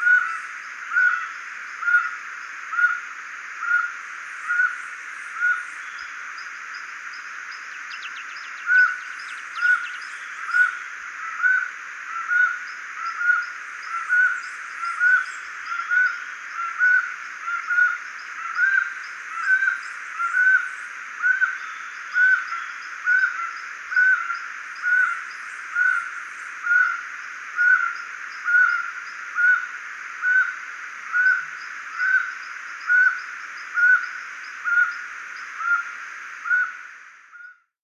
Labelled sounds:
Chestnut-tipped Toucanet (Aulacorhynchus derbianus)
- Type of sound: song